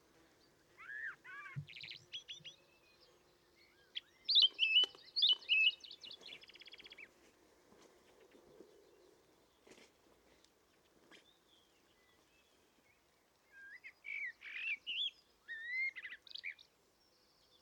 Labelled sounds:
Song Thrush (Turdus philomelos)
- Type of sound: song